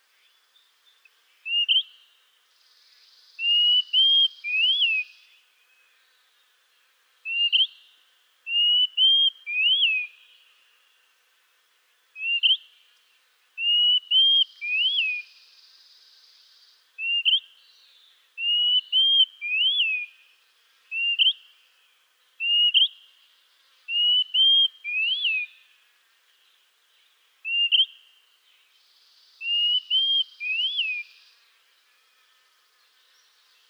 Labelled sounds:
Greater Pewee (Contopus pertinax)
- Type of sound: song